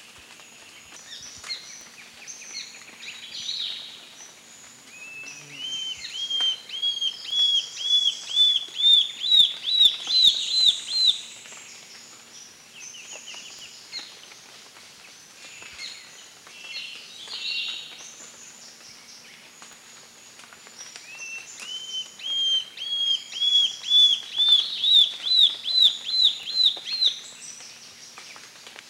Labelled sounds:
Grey Antwren (Myrmotherula menetriesii)